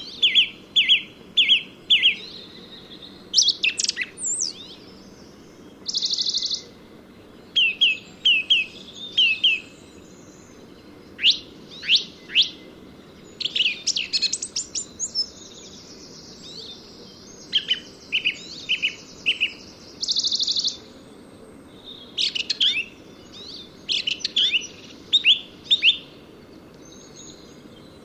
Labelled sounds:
Song Thrush (Turdus philomelos)
- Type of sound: song